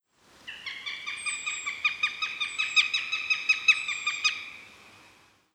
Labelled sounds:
Northern Goshawk (Accipiter gentilis)
- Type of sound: call
- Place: Överrödå, Umeå, Västerbottens län, Sweden
- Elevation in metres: 280
- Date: 2021-07-26 08:00